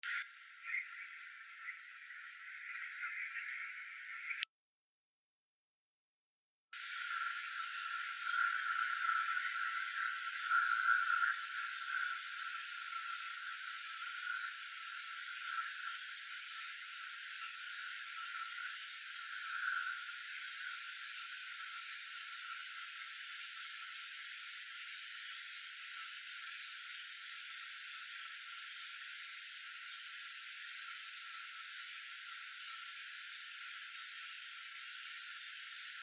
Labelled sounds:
Hawfinch (Coccothraustes coccothraustes)
- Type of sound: call
- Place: Augsburg, Siebenbrunn-Süd north, Germany
- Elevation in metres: 500
- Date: 2017-10-12 18:00